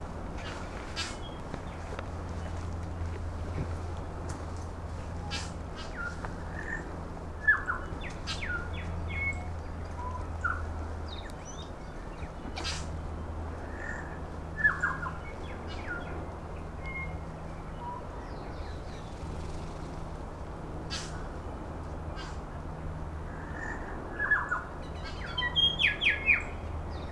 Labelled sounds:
New Zealand Bellbird (Anthornis melanura)
- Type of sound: song
- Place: Paraparaumu, Kapiti Coast District, Wellington, New Zealand
- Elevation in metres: 240
- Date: 2015-02-26 10:00